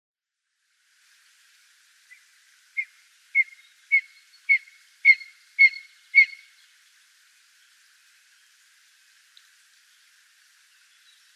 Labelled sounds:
Lesser Spotted Eagle (Clanga pomarina)
- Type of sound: begging call
- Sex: female
- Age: adult
- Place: Gmina Fredropol (near Kalwaria Pacławska), przemyski, Województwo podkarpackie, Poland
- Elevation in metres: 340
- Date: 2017-05-04 13:00
- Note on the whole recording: Usual calm female begging for food from the vicinity of the nest